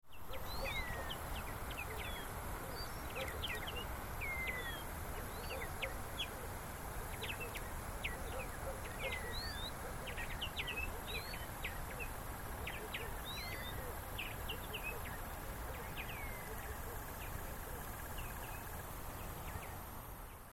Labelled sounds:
Red-winged Starling (Onychognathus morio)
- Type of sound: flight call
- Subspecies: morio
- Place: Mbabane, Swaziland
- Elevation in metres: 1250
- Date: 2010-06-12 07:15